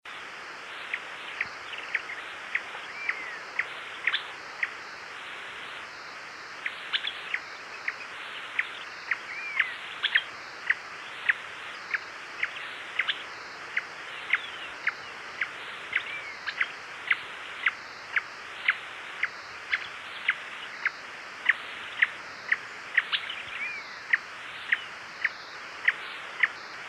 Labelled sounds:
Black-bellied Antwren (Formicivora melanogaster)
- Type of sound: song
- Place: Santa Maria da Boa Vista, Pernambuco, Brazil
- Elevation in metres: 370
- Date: 1998-02-04 8:10